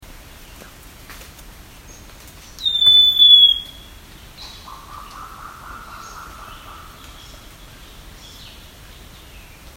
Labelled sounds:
Eyebrowed Wren-Babbler (Napothera epilepidota)
- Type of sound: song
- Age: adult
- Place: Panbang, Samdrup Jongkhar, Bhutan
- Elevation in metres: 280
- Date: 2019-02-19 07:00
- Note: Very obliging to the call